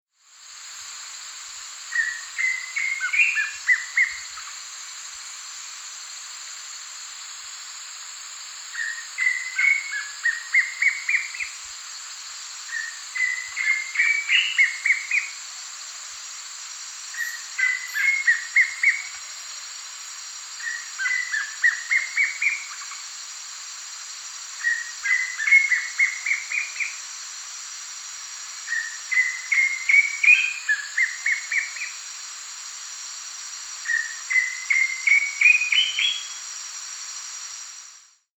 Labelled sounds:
Black Antbird (Cercomacroides serva)
- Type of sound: duet
- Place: Reserva Natural Palmarí, Río Javarí, Amazonas, Brazil
- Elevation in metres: 50
- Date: 2010-08-10 8:00